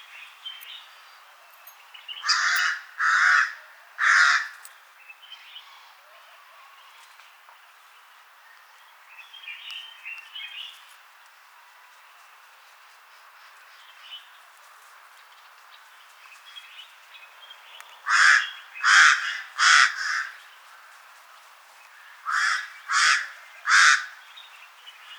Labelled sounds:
Pied Crow (Corvus albus)